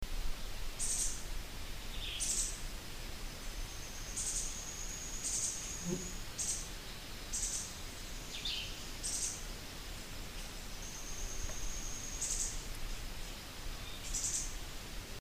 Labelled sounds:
Sharp-tailed Streamcreeper (Lochmias nematura)
- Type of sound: call
- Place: Salseiro, Vidal Ramos, Santa Catarina, Brazil
- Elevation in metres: 550
- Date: 2010-01-16